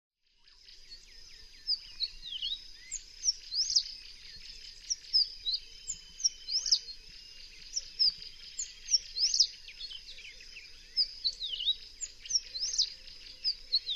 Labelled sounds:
Short-winged Cisticola (Cisticola brachypterus)
- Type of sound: song
- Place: Queen Elizabeth National Park, Uganda
- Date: 2022-06-24 07:00